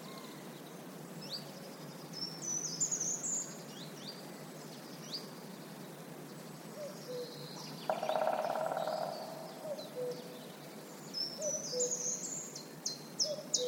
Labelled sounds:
Black Woodpecker (Dryocopus martius)